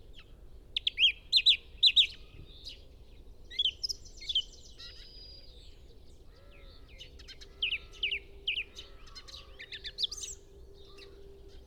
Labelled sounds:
Song Thrush (Turdus philomelos)
- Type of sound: song